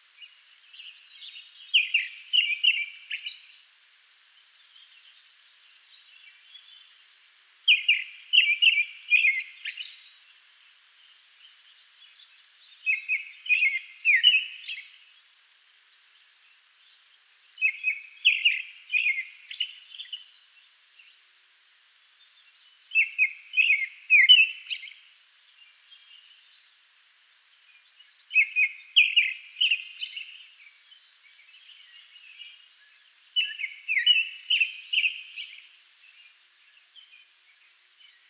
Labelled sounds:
American Robin (Turdus migratorius)
- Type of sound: song